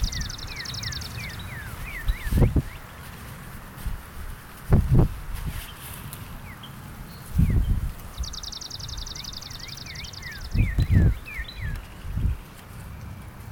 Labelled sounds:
Swamp Sparrow (Melospiza georgiana)
- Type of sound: song